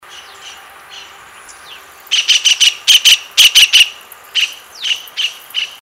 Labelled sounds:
White-throated Kingfisher (Halcyon smyrnensis)
- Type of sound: call, flight call
- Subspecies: fusca
- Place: Sultanpur Bird Sanctuary, India
- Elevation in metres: 220
- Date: 2012-11-02 12:30
- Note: Bird in flight heading right for me till I was spotted then it flew off back towards the Jheel